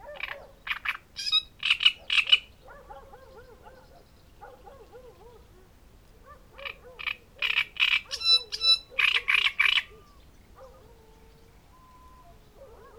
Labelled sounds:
Great Reed Warbler (Acrocephalus arundinaceus)
- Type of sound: song